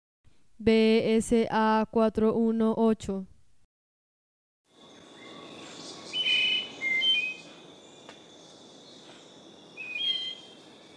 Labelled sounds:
Speckled Nightingale-Thrush (Catharus maculatus)